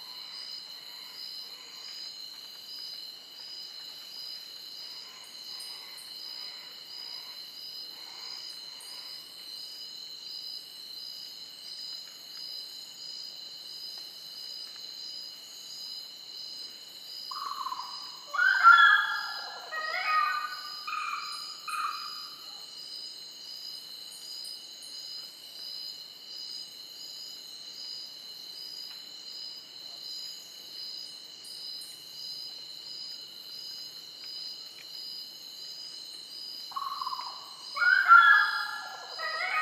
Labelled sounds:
Orange-footed Scrubfowl (Megapodius reinwardt)
- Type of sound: song